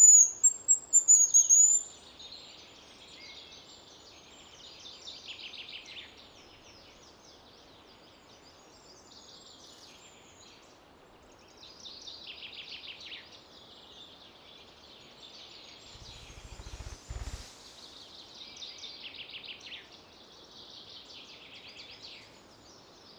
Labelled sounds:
Hazel Grouse (Tetrastes bonasia)
- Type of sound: song